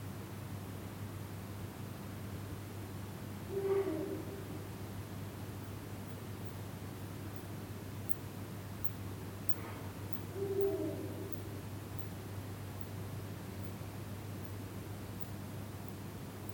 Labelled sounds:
Eurasian Eagle-Owl (Bubo bubo)